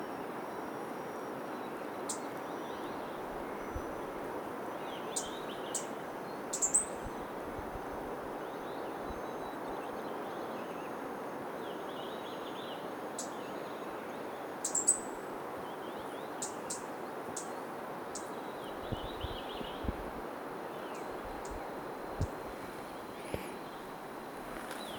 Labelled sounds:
Fire-breasted Flowerpecker (Dicaeum ignipectus)
- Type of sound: call
- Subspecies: formosum
- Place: Taiwan, Chiayi County, Taiwan Province
- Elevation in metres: 2900
- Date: 2019-06-21 11:03